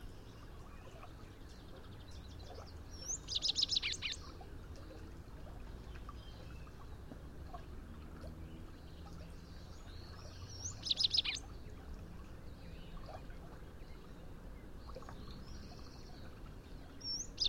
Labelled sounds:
Oaxaca Sparrow (Aimophila notosticta)
- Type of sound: song